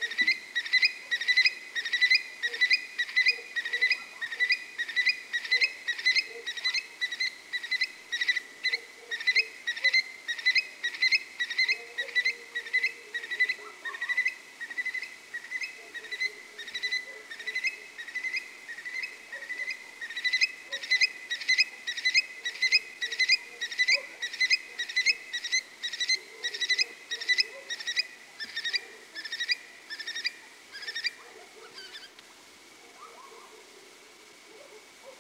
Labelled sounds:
Eurasian Stone-curlew (Burhinus oedicnemus)
- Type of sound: call